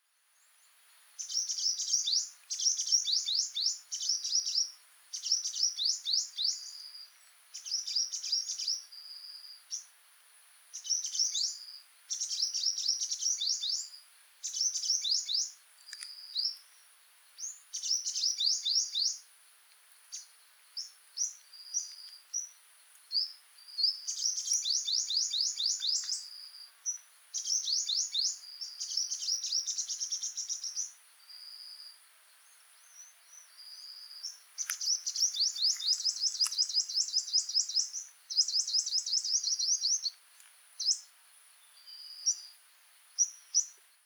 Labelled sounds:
Olive-backed Sunbird (Cinnyris jugularis)
- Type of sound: call
- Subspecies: flammaxillaris
- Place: Phou Phanang (SW slope), Vientiane Prefecture, Laos
- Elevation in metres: 170
- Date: 2023-10-23 08:15
- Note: Same as XC840999